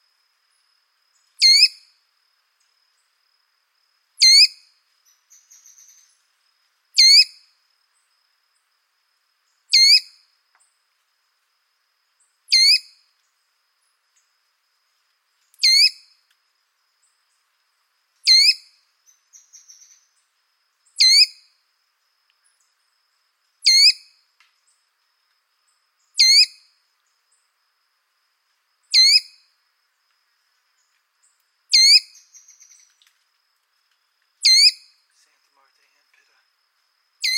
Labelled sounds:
Santa Marta Antpitta (Grallaria bangsi)
- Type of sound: call